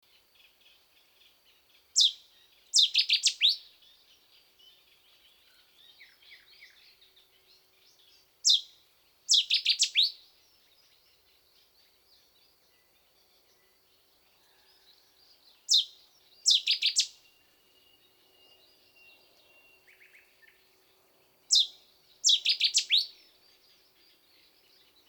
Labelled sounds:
Cetti's Warbler (Cettia cetti)
- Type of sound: song
- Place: Voulaines-les-Templiers, Côte-d'Or, Burgandy, France
- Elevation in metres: 280
- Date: 1993-05-30 22:30